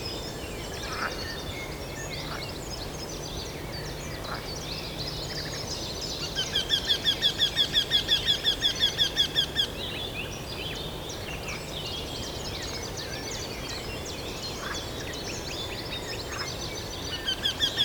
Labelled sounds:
Eurasian Wryneck (Jynx torquilla)
- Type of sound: song